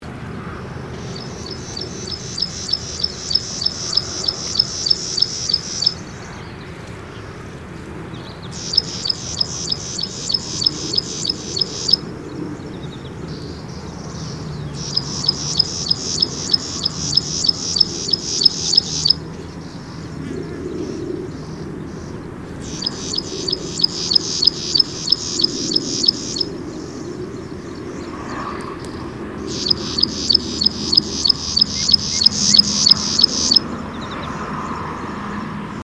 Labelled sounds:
Delicate Prinia (Prinia lepida)
- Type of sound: song
- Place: Al Batinah North Governorate, Oman
- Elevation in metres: 10
- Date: 2018-11-10 08:00